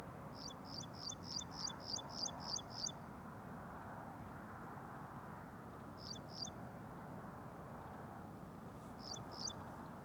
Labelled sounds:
Delicate Prinia (Prinia lepida)
- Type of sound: song
- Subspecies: lepida
- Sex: male
- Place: Al Jubail, Jubail, Eastern Province, Saudi Arabia
- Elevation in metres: 0
- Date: 2021-11-19 07:30